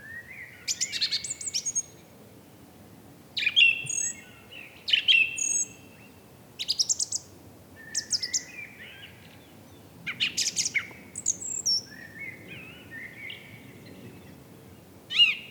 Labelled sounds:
Song Thrush (Turdus philomelos)
- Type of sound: song